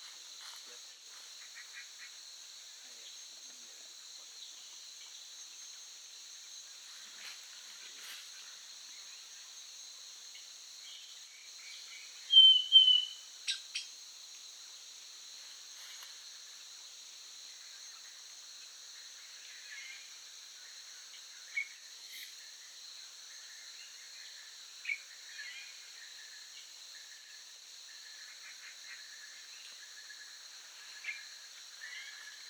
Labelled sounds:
Green Hylia (Hylia prasina)
- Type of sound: song